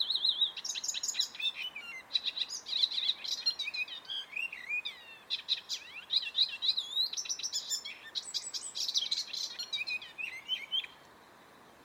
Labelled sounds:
Icterine Warbler (Hippolais icterina)
- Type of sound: song